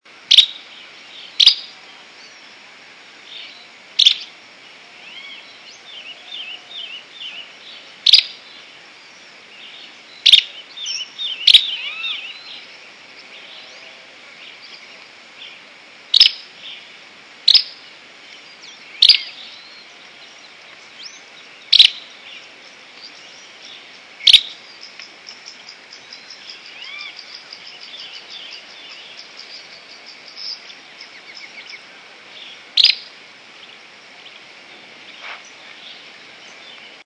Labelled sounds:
Tawny-crowned Pygmy Tyrant (Euscarthmus meloryphus)
- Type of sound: song
- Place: Porteiras, Altinho, Pernambuco, Brazil
- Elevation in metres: 360
- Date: 2005-12-24 10:14
- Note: Caatinga habitat